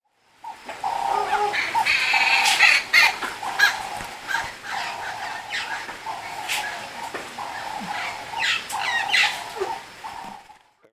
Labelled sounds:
Arrow-marked Babbler (Turdoides jardineii)
- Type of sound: call
- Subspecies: tamalakanei
- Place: Ngamiland South District, North West, Botswana
- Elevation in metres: 950
- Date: 2014-02-12 09:00